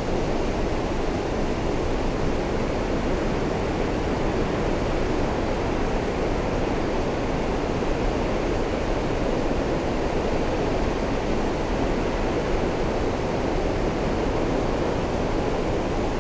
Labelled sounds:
Gyrfalcon (Falco rusticolus)
- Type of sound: song